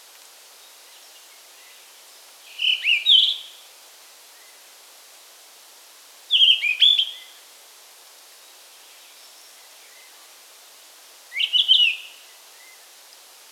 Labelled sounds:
Yellow-rumped Flycatcher (Ficedula zanthopygia)
- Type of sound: song